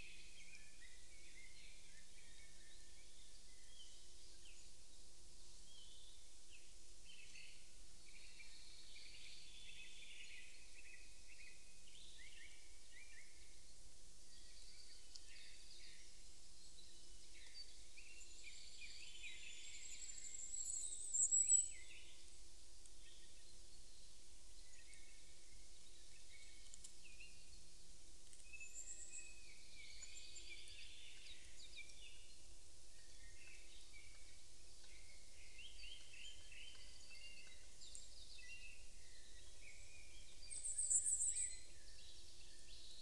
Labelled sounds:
Common Firecrest (Regulus ignicapilla)